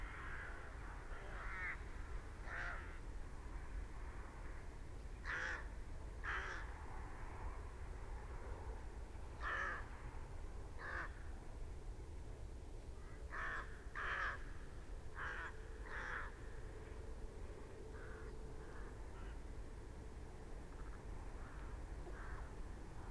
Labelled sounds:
Rook (Corvus frugilegus)
- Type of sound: flight call
- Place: Ryedale District (near Helperthorpe), North Yorkshire, England, United Kingdom
- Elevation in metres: 110
- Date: 2015-12-31 08:23
- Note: Rook calls ... not filtered ... parabolic